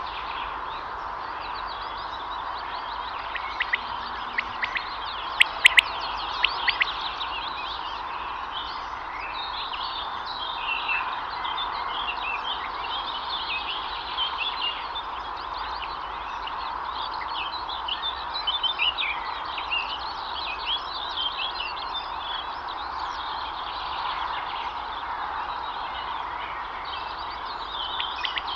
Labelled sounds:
Common Quail (Coturnix coturnix)
- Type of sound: flight call